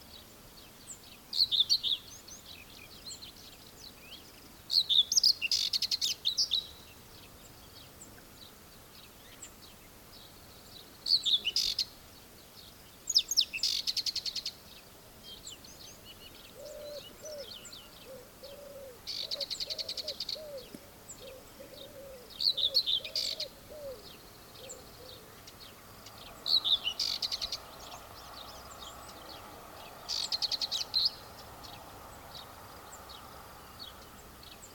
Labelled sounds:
Common Whitethroat (Curruca communis)
- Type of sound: song